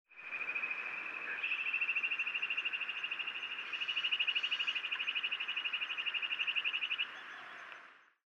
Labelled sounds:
Jungle Bush Quail (Perdicula asiatica)
- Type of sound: song
- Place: Bokkapuram area, The Nilgiris County, Tamil Nadu, India
- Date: 2017-04-17 18:30